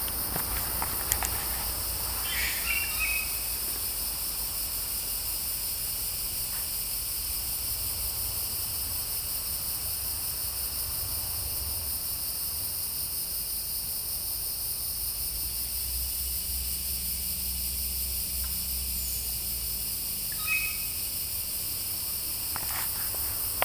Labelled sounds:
Bornean Treepie (Dendrocitta cinerascens)
- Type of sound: approx call
- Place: Mt Kinabalu Nr Park HQ Sabah, Malaysia
- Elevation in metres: 1600
- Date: 2017-04-15 16:00